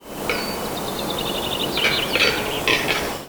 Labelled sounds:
Western Capercaillie (Tetrao urogallus)
- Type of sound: song
- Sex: male
- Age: adult
- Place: Swiss Prealps, Switzerland
- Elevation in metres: 1200
- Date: 2020-04-26 13:00